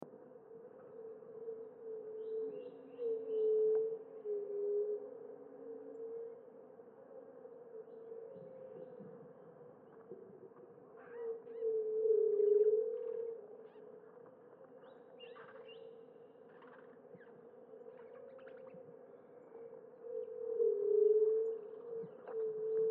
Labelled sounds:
White-tipped Dove (Leptotila verreauxi)
- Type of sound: song
- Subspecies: angelica
- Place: Panuco Road, Sinaloa, Mexico
- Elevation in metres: 600
- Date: 2019-04-22 07:53
- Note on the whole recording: not seen; obviously, more than one individual